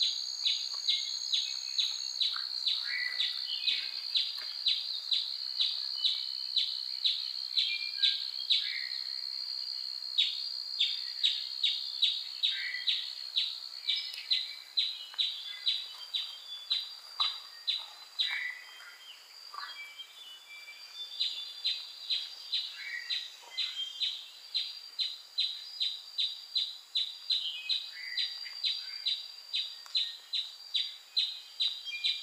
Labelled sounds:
Long-tailed Sabrewing (Pampa excellens)
- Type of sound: call